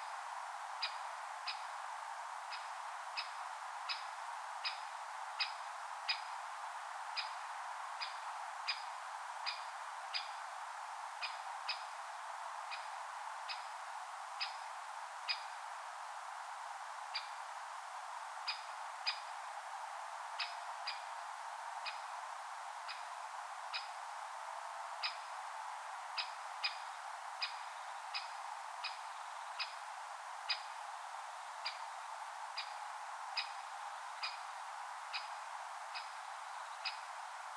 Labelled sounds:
Great Spotted Woodpecker (Dendrocopos major)
- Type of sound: call